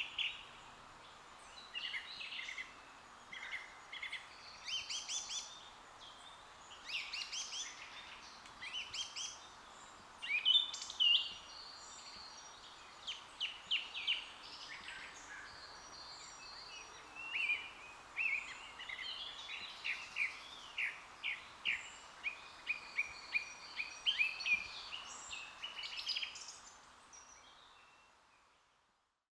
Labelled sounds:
Song Thrush (Turdus philomelos)
- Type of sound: song